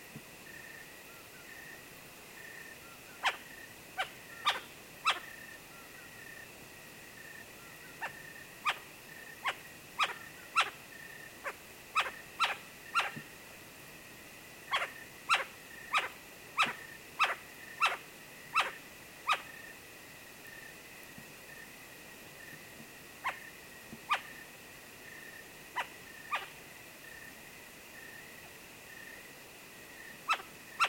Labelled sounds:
Western Screech Owl (Megascops kennicottii)
- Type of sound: alarm call